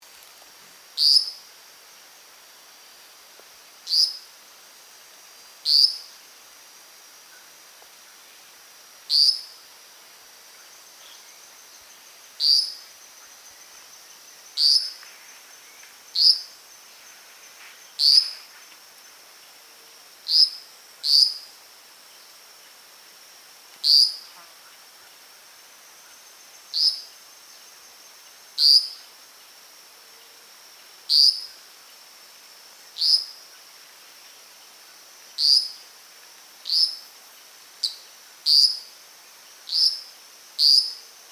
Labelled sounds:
Yellow-olive Flatbill (Tolmomyias sulphurescens)
- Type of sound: alarm call, call
- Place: Reserva Ecológica de Guapi Açu (REGUA), RJ, Brazil
- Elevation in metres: 30
- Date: 2017-09-24 11:30
- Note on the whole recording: Pair alarm calls due to nearby presence of Ferruginous Pygmy-Owl. Birds about 60ft away in sub-canopy of mid-successional forest